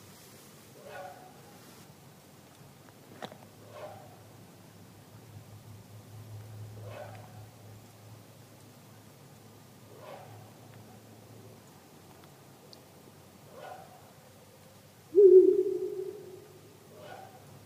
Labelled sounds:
Ural Owl (Strix uralensis)
- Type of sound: song